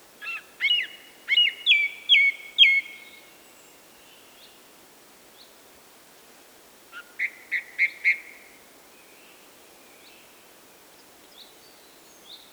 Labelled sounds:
Song Thrush (Turdus philomelos)
- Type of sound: song